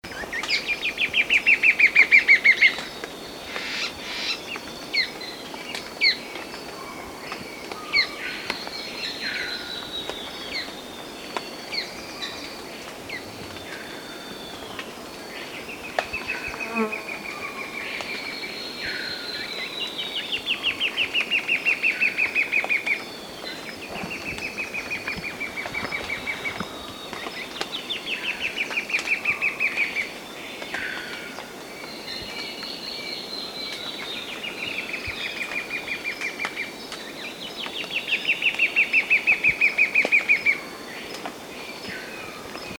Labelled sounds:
White-flanked Antwren (Myrmotherula axillaris)
- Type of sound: call, song
- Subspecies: axillaris
- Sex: male
- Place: Novo Progresso, State of Pará, Brazil
- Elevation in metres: 260
- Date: 2019-06-18 06:30